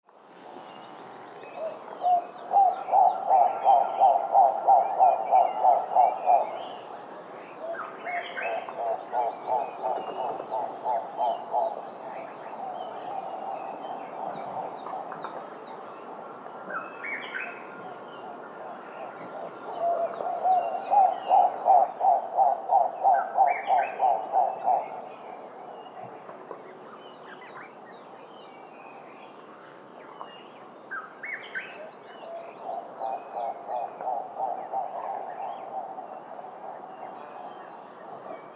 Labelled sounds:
Livingstone's Turaco (Tauraco livingstonii)
- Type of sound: call
- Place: Ndundulu, Udzungwa Mts, Iringa Region, Tanzania
- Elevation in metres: 1800
- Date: 2011-10-28 18:12
- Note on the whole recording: Three individuals engaged in territorial calling